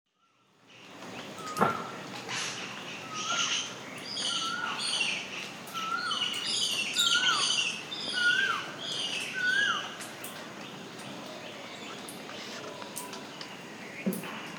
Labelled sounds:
White-throated Kingfisher (Halcyon smyrnensis)
- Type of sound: call, flight call
- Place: Ratnapura, Ratnapura, Sabaragamuwa Province, Sri Lanka
- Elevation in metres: 50
- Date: 2021-05-26 17:00